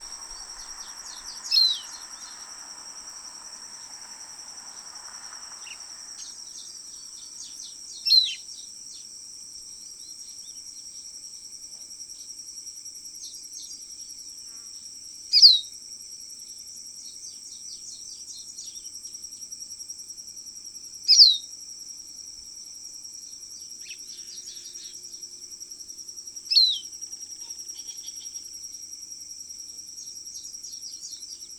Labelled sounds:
Pearly-bellied Seedeater (Sporophila pileata)
- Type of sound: song
- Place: Agudos, São Paulo, Brazil
- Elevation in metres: 600
- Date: 2019-01-13 18:30